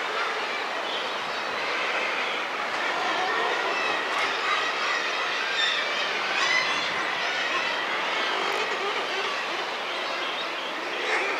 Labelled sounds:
Thick-billed Murre (Uria lomvia)